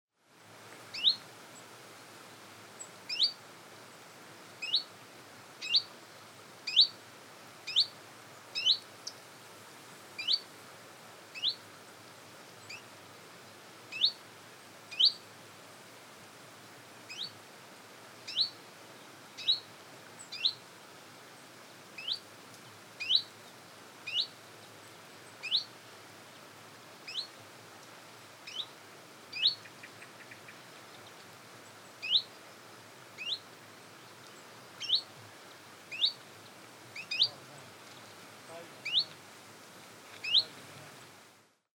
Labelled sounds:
Common Chiffchaff (Phylloscopus collybita)
- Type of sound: call
- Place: Sweden Björn, Uppland, Sweden
- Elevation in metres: 0
- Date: 2011-09-11 09:15